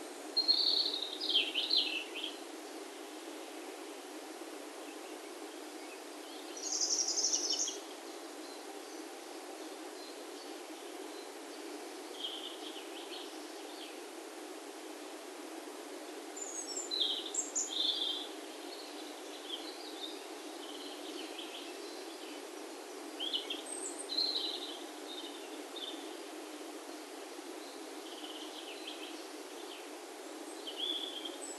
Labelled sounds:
European Robin (Erithacus rubecula)
- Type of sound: song